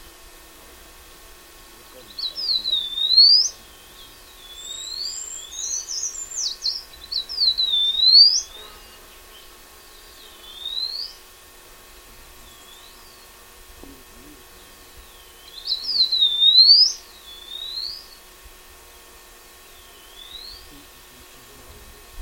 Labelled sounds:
Aberrant Bush Warbler (Horornis flavolivaceus)
- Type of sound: song
- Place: Longcanggou, Yingjing, Sichuan, China
- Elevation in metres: 1800
- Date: 2015-06-10 07:00